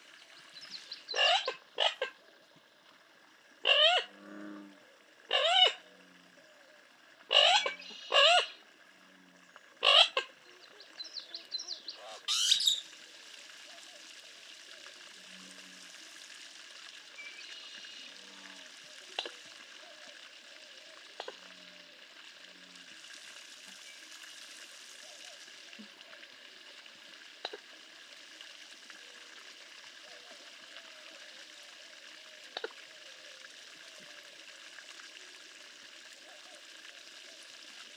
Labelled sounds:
American Coot (Fulica americana)
- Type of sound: call